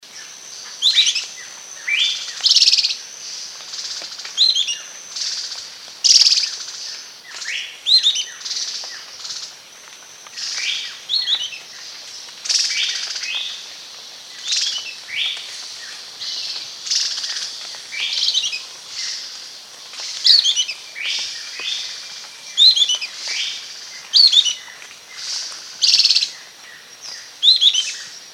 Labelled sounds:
Scaled Antbird (Drymophila squamata)
- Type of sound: alarm call, call
- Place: Estação Ecológica de Murici, Murici, Alagoas, Brazil
- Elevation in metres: 550
- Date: 2018-03-28 9:10
- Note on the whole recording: DCB 748-1